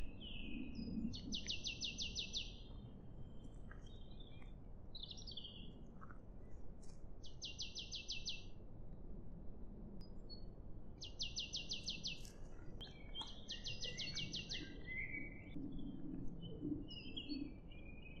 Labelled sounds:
Marsh Tit (Poecile palustris)
- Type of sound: song
- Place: Hoenderloo, Apeldoorn, Gelderland, Netherlands
- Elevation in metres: 90
- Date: 2021-04-21 15:47